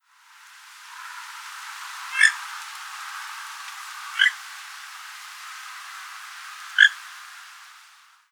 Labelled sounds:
African Swamphen (Porphyrio madagascariensis)
- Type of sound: call
- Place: JB Marks Local Municipality (near Potchefstroom), Southern DC, North West, South Africa
- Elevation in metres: 1300
- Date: 2019-08-10 15:30
- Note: Contact call? In thick reed bed. Wind noise reduced